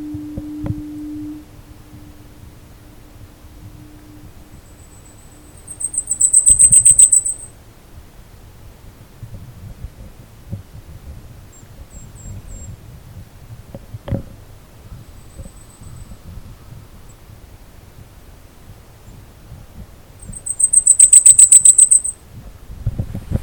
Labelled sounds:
Blackpoll Warbler (Setophaga striata)
- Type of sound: song